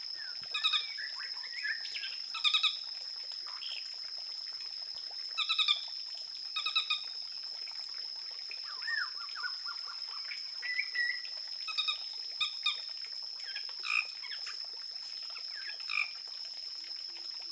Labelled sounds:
Greater Racket-tailed Drongo (Dicrurus paradiseus)
- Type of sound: call
- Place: Wat Tham Prathun (Tham Prathun Temple), Chonburi, Thailand
- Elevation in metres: 170
- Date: 2020-05-18 13:00
- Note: Recorded with my ZOOM H5 Handy Recorder. High Pass Filter applied with Audacity Same bird as XC559426 and XC559431. Bird sitting 2 meters away. Drinking water and feeding between making some very nice calls